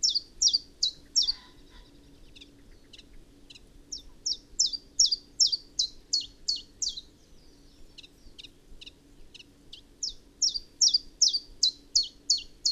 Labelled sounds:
Common Chiffchaff (Phylloscopus collybita)
- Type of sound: song